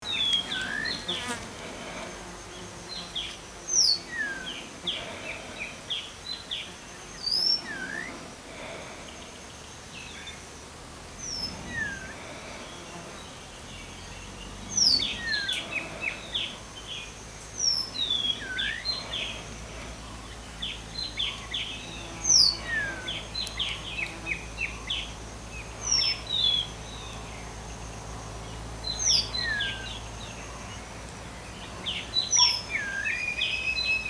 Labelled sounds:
White-bellied Blue Flycatcher (Cyornis pallidipes)
- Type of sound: call, song
- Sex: male
- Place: Mahabaleshwar, Satara, Maharashtra, India
- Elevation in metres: 1400
- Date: 2014-05-21 09:49